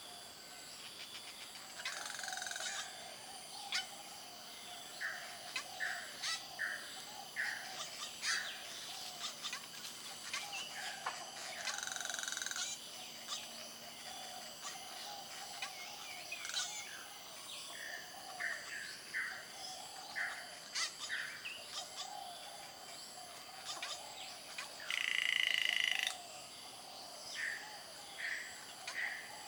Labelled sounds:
Racket-tailed Treepie (Crypsirina temia)
- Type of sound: call